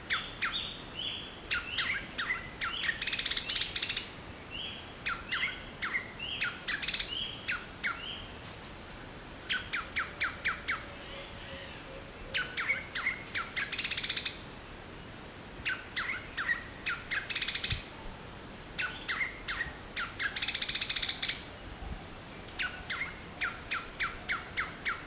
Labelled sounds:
Yellow-eyed Bristlebill (Bleda ugandae)
- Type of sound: call